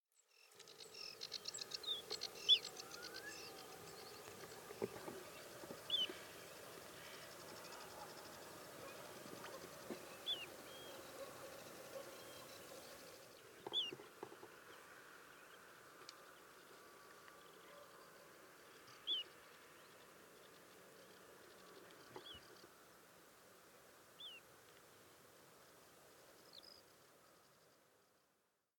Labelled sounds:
Little Ringed Plover (Charadrius dubius)
- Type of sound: call
- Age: juvenile
- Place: Tacumshane, Wexford, County Wexford, Ireland
- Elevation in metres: 0
- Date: 2021-07-16 18:00